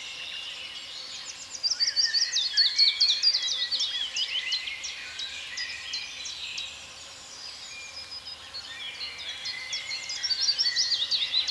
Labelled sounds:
Willow Warbler (Phylloscopus trochilus)